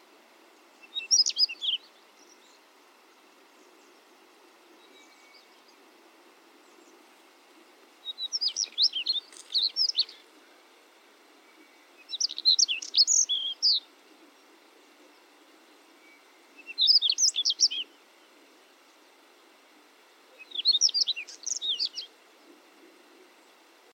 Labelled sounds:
Daurian Redstart (Phoenicurus auroreus)
- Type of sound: song